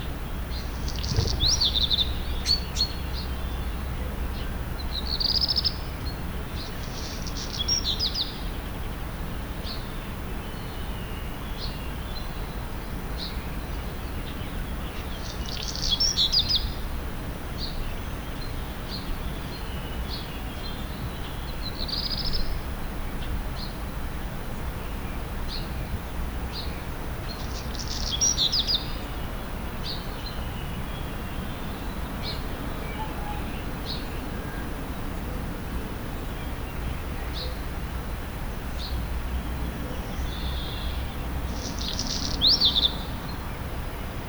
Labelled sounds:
Black Redstart (Phoenicurus ochruros)
- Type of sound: song
- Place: Trento, Trentino, Trentino-Alto Adige, Italy
- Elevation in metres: 600
- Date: 2020-04-25 07:10